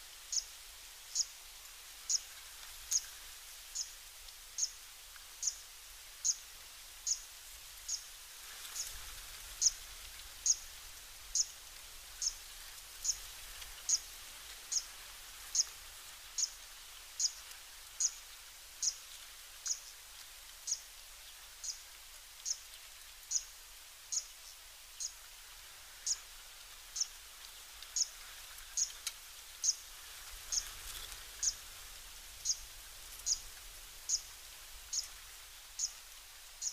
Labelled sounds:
Zitting Cisticola (Cisticola juncidis)
- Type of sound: flight call